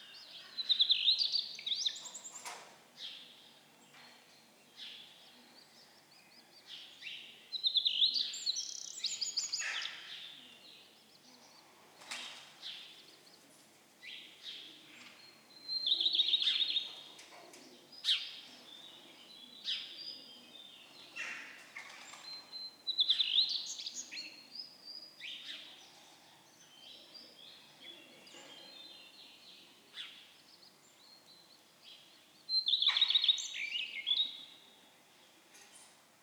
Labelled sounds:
Common Redstart (Phoenicurus phoenicurus)